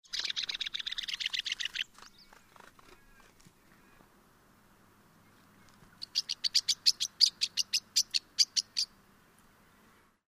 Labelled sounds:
Brown-headed Honeyeater (Melithreptus brevirostris)
- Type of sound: call
- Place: Cooltong Conservation Park, Berri, South Australia, Australia
- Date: 2023-10-22 07:00